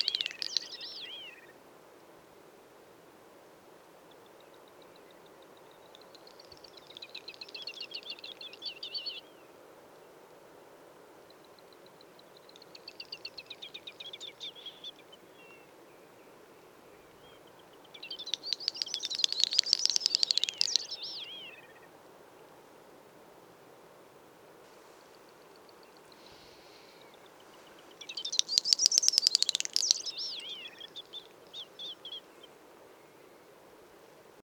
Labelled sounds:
Great Snipe (Gallinago media)
- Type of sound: display